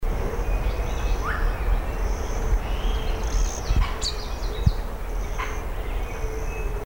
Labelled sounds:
Crested Oropendola (Psarocolius decumanus)
- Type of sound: call
- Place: Reserva Los Besotes_Vereda Los Besotes (Cerro Los Besotes), municipio Valledupar, Cesar, Colombia
- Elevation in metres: 370
- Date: 2001-05-27 07:00